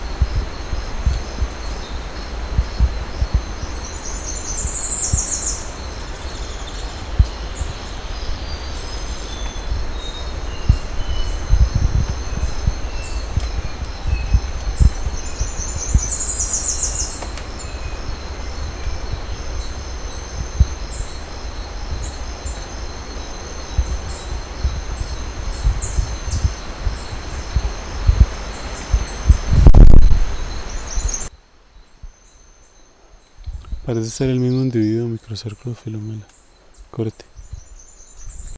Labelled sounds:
Northern Nightingale-Wren (Microcerculus philomela)